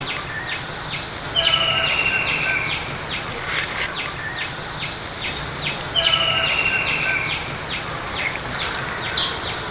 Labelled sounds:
White-throated Kingfisher (Halcyon smyrnensis)
- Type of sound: song
- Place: Lao Cai, Vietnam
- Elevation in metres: 160
- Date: 2009-04-09 12:00